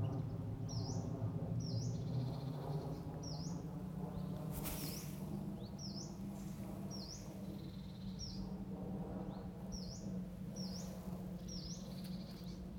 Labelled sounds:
Yellow-browed Warbler (Phylloscopus inornatus)
- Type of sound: call